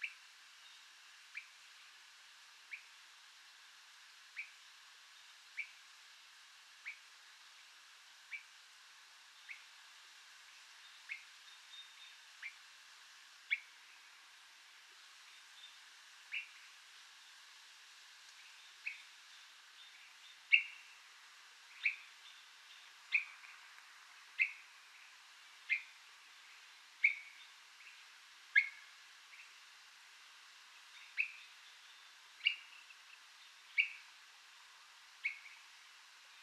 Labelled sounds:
Swainson's Thrush (Catharus ustulatus)